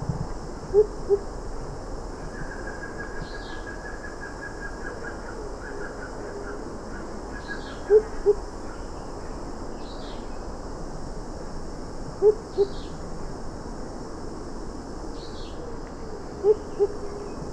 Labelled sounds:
Lesson's Motmot (Momotus lessonii)
- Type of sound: song